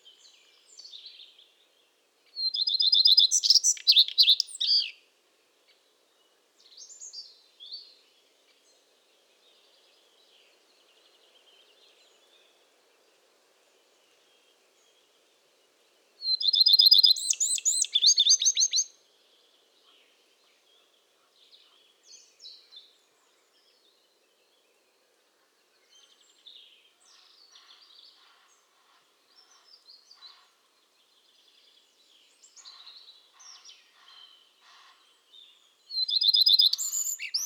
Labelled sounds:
Common Redstart (Phoenicurus phoenicurus)
- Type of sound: song